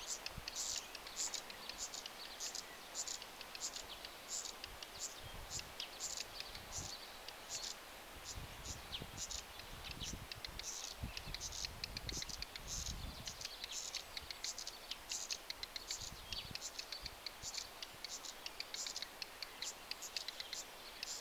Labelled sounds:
Black Redstart (Phoenicurus ochruros)
- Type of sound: alarm call